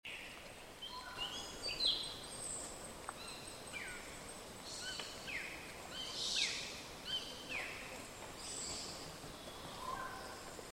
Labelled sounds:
Pacific Baza (Aviceda subcristata)
- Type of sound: call
- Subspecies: gurneyi
- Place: Isaisao Resort near Suavanao, Isabel Province, Solomon Islands
- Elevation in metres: 40
- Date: 2014-09-17 11:30
- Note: Calling in forest on the ridge behind the lodge